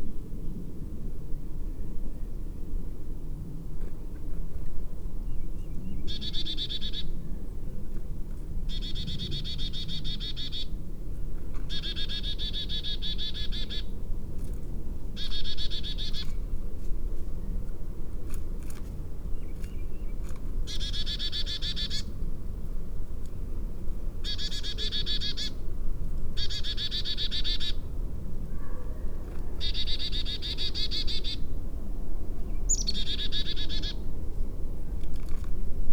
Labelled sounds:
Black-capped Chickadee (Poecile atricapillus)